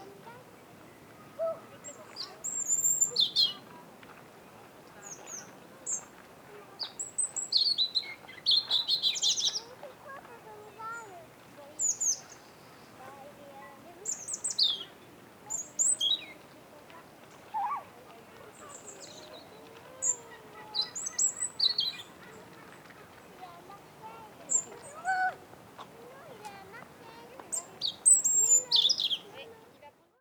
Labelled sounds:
European Robin (Erithacus rubecula)